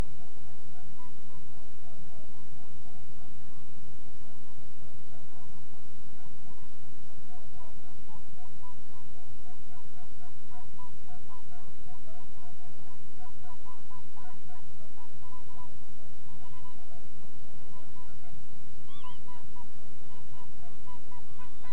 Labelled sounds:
Whooper Swan (Cygnus cygnus)
- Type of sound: nocturnal flight call
- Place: Carne, Wexford, County Wexford, Ireland
- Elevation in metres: 0
- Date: 2022-12-08 02:00